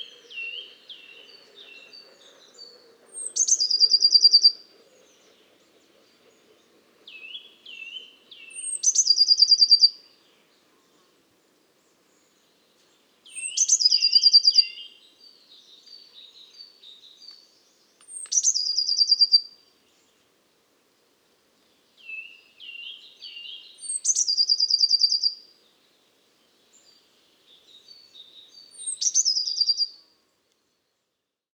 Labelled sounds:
Eurasian Blue Tit (Cyanistes caeruleus)